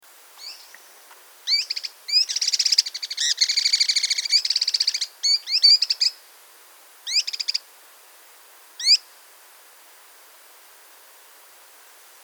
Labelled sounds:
White-winged Cinclodes (Cinclodes atacamensis)
- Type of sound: call
- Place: Llanganuco Lakes, Huascaran National Park, Ancash, Peru
- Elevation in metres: 3650
- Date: 2009-01-23 09:40
- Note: calls from a pair of birds